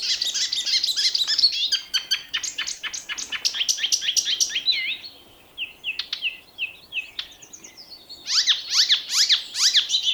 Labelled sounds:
Icterine Warbler (Hippolais icterina)
- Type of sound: song